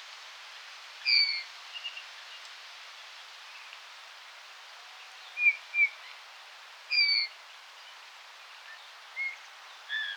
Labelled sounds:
Eurasian Bullfinch (Pyrrhula pyrrhula)